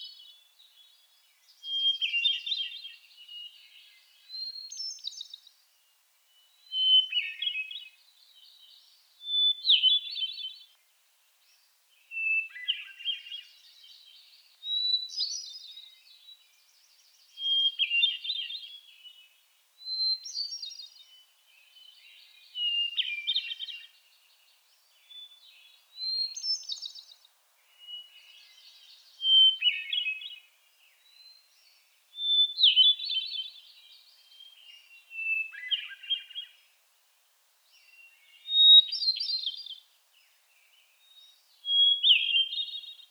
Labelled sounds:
Hermit Thrush (Catharus guttatus)